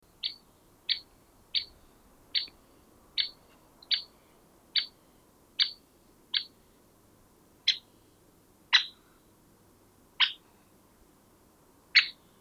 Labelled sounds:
Eurasian Three-toed Woodpecker (Picoides tridactylus)
- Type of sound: call
- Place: Ringsaker, Hedmark, Norway
- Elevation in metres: 350
- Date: 2018-03-29 12:30